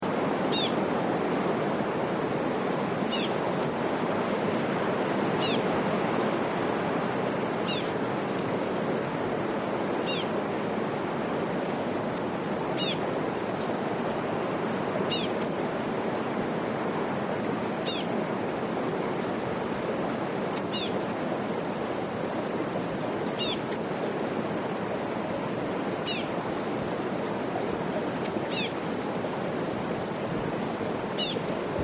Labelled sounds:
Rufous-bellied Mountain Tanager (Pseudosaltator rufiventris)
- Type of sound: call
- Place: Quebrada Mojón, Cochabamba 3300 -, Bolivia
- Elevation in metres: 3600
- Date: 1992-09-03